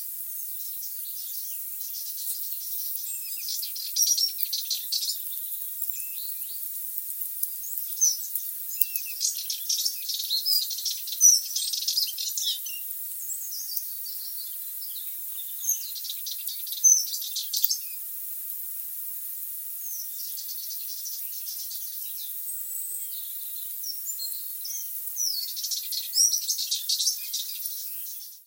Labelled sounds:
Sardinian Warbler (Curruca melanocephala)